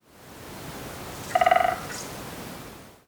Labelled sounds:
Great Spotted Woodpecker (Dendrocopos major)
- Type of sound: drumming
- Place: Ribeira da Assêca - Ponte São Domingos, Tavira, Faro, Portugal
- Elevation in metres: 10
- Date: 2021-03-22 17:23